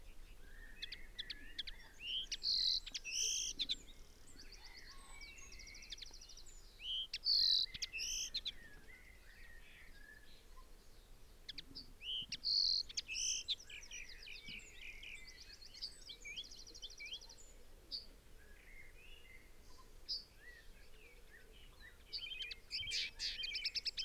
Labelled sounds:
Common Linnet (Linaria cannabina)
- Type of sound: song
- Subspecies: cannabina
- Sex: male
- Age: adult
- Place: Ryedale District (near Helperthorpe), North Yorkshire, England, United Kingdom
- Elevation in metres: 80
- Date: 2021-05-16 05:42